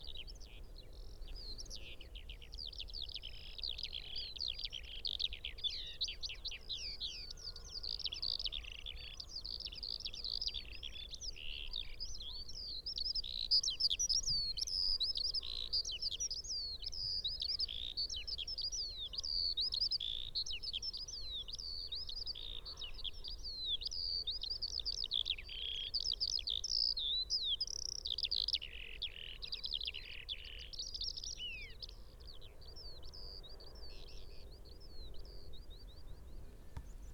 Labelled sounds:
Eurasian Skylark (Alauda arvensis)
- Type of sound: song
- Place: Ryedale District (near West Heslerton), North Yorkshire, England, United Kingdom
- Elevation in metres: 170
- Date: 2017-03-29 07:21